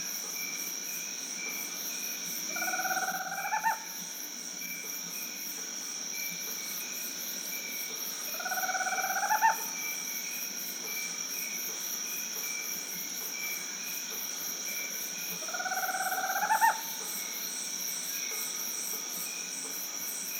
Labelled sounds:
Tropical Screech Owl (Megascops choliba)
- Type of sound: song